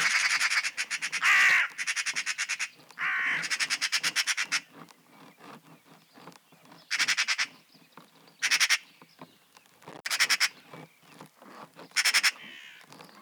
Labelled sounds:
Carrion Crow (Corvus corone)
- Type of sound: call